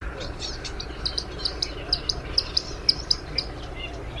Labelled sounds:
Pied Kingfisher (Ceryle rudis)
- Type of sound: call
- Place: Cairo, Egypt
- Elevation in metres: 10
- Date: 2010-05-10 07:00